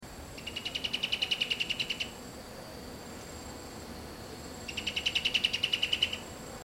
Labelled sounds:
Trilling Gnatwren (Ramphocaenus melanurus)
- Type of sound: song
- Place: 26 km S Valença, Bahia, Brazil
- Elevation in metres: 20
- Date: 2005-10-07 9:00